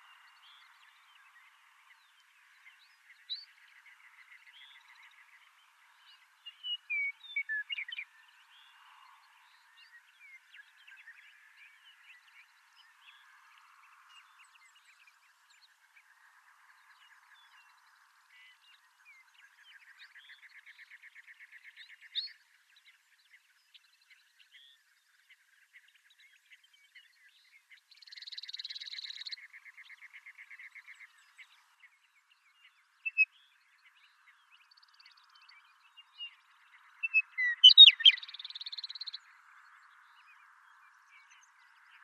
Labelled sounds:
Western Meadowlark (Sturnella neglecta)